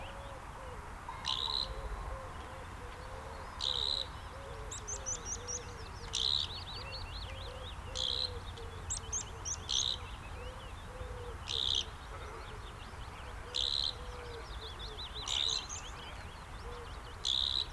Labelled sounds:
Great Grey Shrike (Lanius excubitor)
- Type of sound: mimicry/imitation, song
- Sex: male
- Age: adult
- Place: Emsworthy, Dartmoor, Devon, England, United Kingdom
- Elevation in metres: 360
- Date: 2019-04-11 07:22
- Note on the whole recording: The track opens with the shrike making a sound that resembles a Dunlin (see XC281093) before changing to mimicry of a lamb from 0:24. Recorded on a clear, sunny and warm morning with an Olympus LS-12 and Sennheiser ME66 on a tripod. No editing. Having looked at photographs that others took of this bird I concluded that it is a male based on dark lores and lack of pale patch at the base of the lower mandible. I also made other recordings of this bird: XC468570 XC468573 XC468577